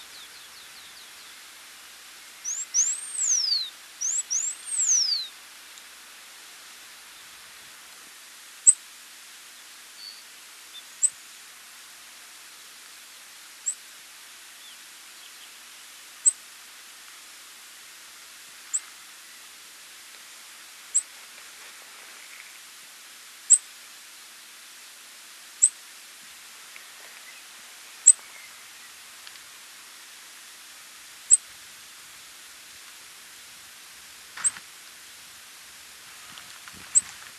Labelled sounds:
Blue Finch (Porphyrospiza caerulescens)